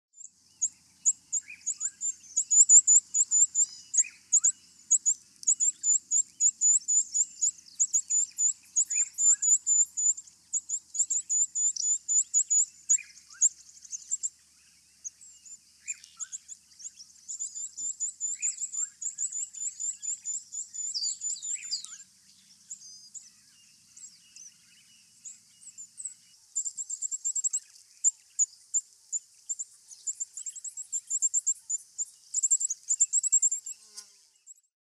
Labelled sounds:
Mouse-colored Penduline Tit (Anthoscopus musculus)
- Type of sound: call
- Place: Negele - Yabello road, Ethiopia
- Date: 2015-12-14 15:30